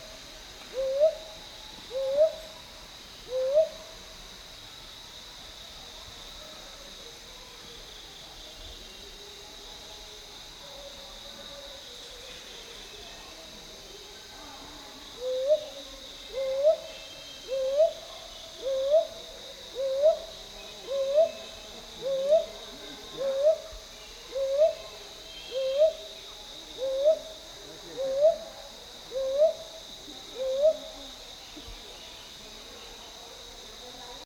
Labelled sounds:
Brown Hawk-Owl (Ninox scutulata)
- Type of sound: song